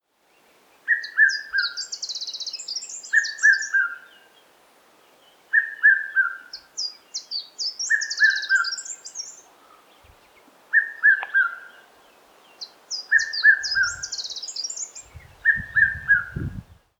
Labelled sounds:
Purple-banded Sunbird (Cinnyris bifasciatus)
- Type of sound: call
- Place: Tembe Elephant Park, South Africa
- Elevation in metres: 80
- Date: 2018-11-29 05:48